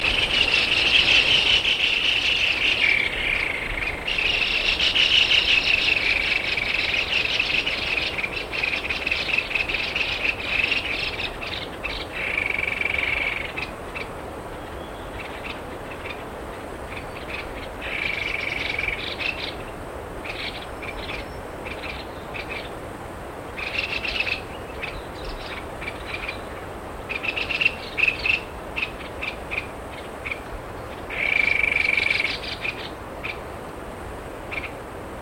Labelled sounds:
White-bibbed Babbler (Stachyris thoracica)
- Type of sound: call
- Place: Java; Cibodas, above the waterfall, Indonesia
- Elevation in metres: 1200
- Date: 1999-05-08
- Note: Previously published on AVoCet as AV5636. Certainty: 100%. ID determined by: seen. GPS: Estimate from GoogleEarth